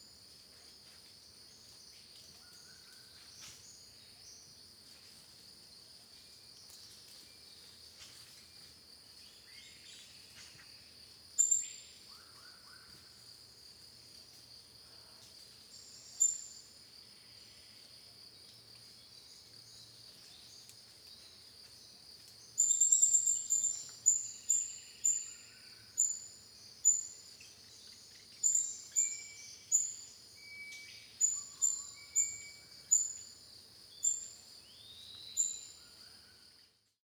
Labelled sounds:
Rufous Fantail (Rhipidura rufifrons)
- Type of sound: call